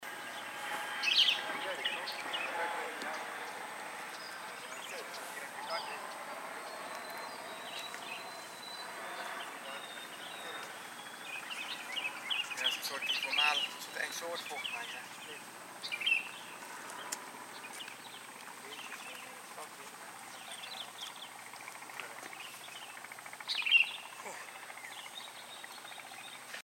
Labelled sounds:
Sooty-headed Bulbul (Pycnonotus aurigaster)
- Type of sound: call
- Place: Penjaringan (near North Jakarta), Kota Jakarta Utara, Daerah Khusus Ibukota Jakarta, Indonesia
- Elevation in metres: 0
- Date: 2018-11-30 11:22